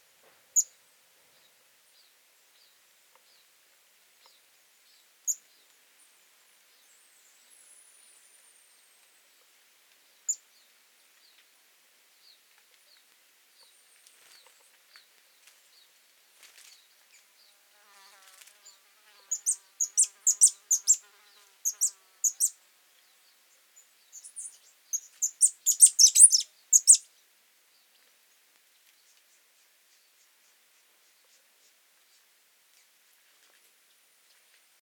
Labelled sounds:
Sooty-capped Bush Tanager (Chlorospingus pileatus)
- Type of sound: song
- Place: Volcan Irazu National Park, Costa Rica
- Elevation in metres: 3400
- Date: 2016-12-05 07:38